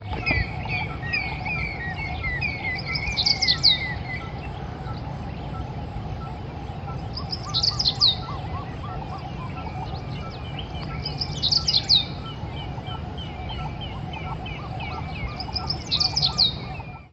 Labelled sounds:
Gosling's Bunting (Emberiza goslingi)
- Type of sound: song
- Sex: male
- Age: adult
- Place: Bananko, Préfecture de Kouroussa, Kankan, Guinea
- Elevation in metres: 400
- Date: 2020-12-21 10:30